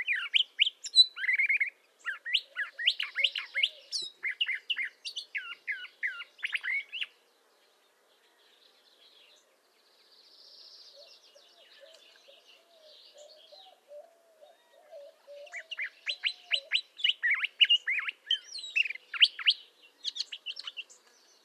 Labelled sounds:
Curve-billed Thrasher (Toxostoma curvirostre)